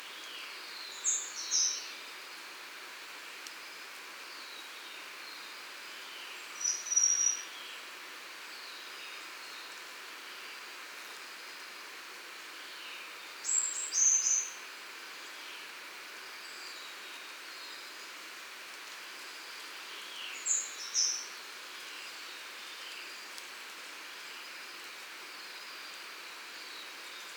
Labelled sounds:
Snowy-browed Flycatcher (Ficedula hyperythra)
- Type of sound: song
- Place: Zhongzhiguan Trail, Taiwan
- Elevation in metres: 2300
- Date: 2020-06-16 14:00